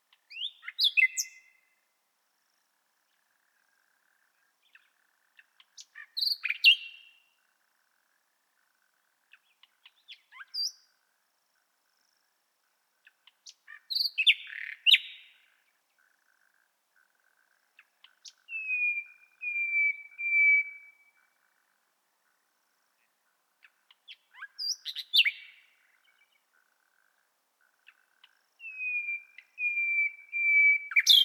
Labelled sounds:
Common Nightingale (Luscinia megarhynchos)
- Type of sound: song